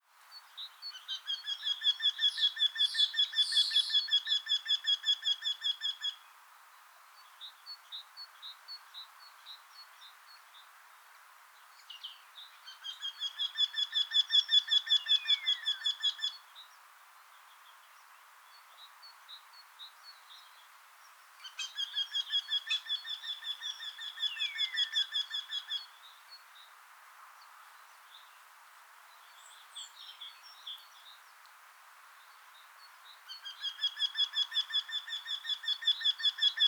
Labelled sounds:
Eurasian Wryneck (Jynx torquilla)
- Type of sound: song
- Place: Frankfurt am Main, Darmstadt, Hessen, Germany
- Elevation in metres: 150
- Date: 2021-04-27 16:00